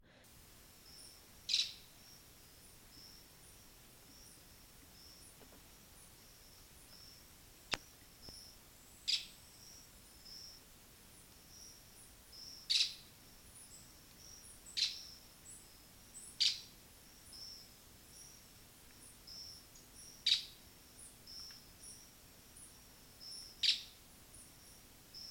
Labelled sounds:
Streak-capped Treehunter (Thripadectes virgaticeps)
- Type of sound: call
- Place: Nariño, Ricaurte, Reserva Natural La Planada, Al sur de Ricaurte, Colombia
- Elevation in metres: 1800
- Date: 1992-06-21